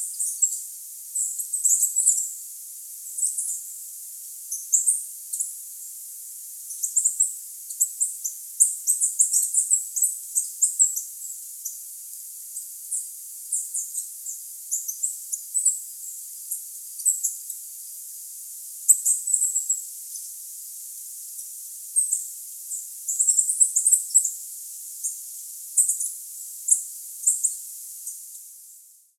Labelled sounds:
Red-necked Tanager (Tangara cyanocephala)
- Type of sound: song